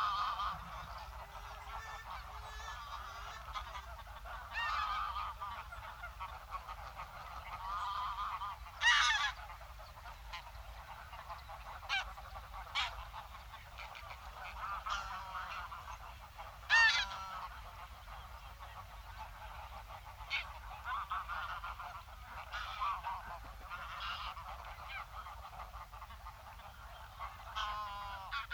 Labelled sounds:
Greylag Goose (Anser anser)